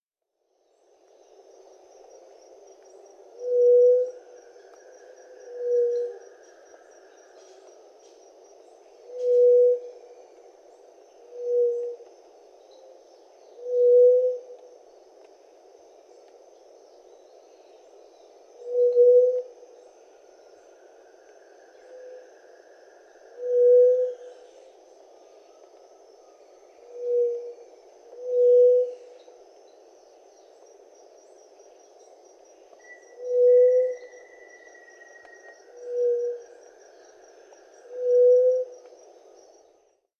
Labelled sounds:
Grey-fronted Dove (Leptotila rufaxilla)
- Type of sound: song
- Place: Pantiacolla Lodge, Madre de Dios, Peru
- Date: 2009-07-29 06:30
- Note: ID certainty 100%. (Archiv. tape 546 side A track 45 seq. A)